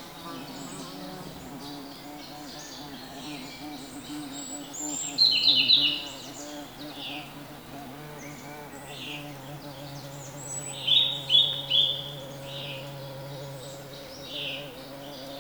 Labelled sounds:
European Robin (Erithacus rubecula)
- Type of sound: song